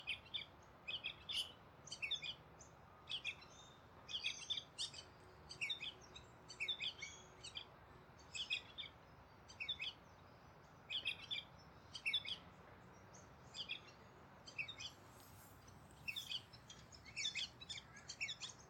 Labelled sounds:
Pale-headed Rosella (Platycercus adscitus)
- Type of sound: call
- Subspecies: palliceps
- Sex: female, male
- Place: Aspley, Brisbane City, Queensland, Australia
- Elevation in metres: 30
- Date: 2019-09-13 07:41
- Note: pair calling in eucaplytus tree, can be heard duetting towards end of recording; in parkland near to creek; recording modified to reduce traffic drone